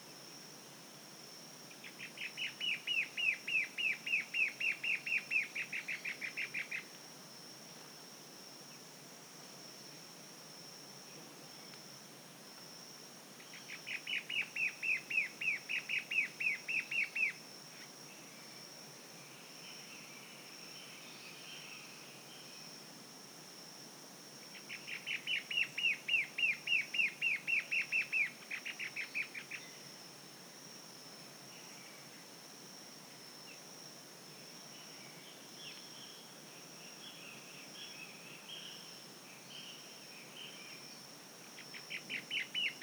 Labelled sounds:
Silvery-flanked Antwren (Myrmotherula luctuosa)